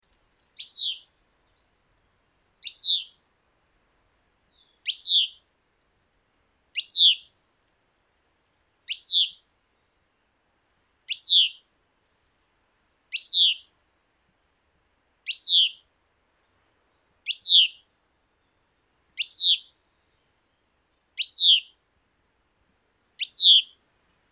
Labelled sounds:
Bicknell's Thrush (Catharus bicknelli)
- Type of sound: call
- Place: Cannon Mountain, Grafton Co., New Hampshire, United States
- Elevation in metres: 1200
- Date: 2010-06-08 04:30
- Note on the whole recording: two variations of the contact call in this cut